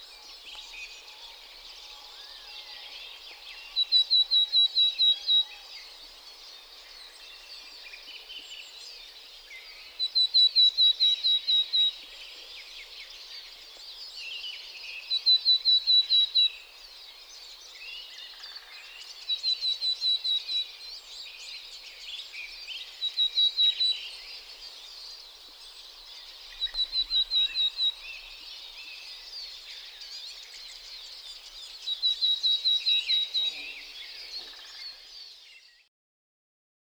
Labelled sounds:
Willow Tit (Poecile montanus)
- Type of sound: song